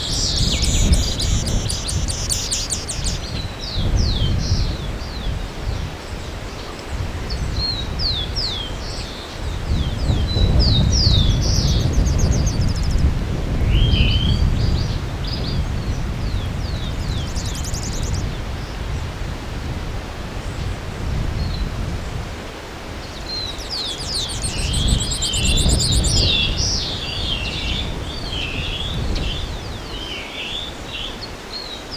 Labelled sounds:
Grassland Yellow Finch (Sicalis luteola)
- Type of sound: song